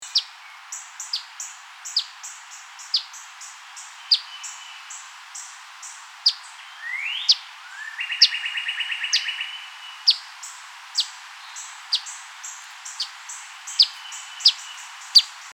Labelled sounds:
Swainson's Warbler (Limnothlypis swainsonii)
- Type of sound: call
- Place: Prairie Lakes, White River NWR, Desha Co., Arkansas, United States
- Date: 2009-04-27 12:00
- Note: very heavy wind noise partially filtered out